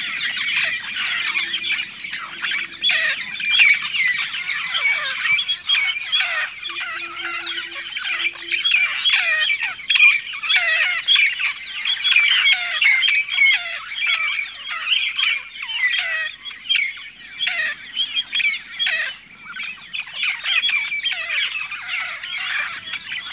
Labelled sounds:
Red-lored Amazon (Amazona autumnalis)
- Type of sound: call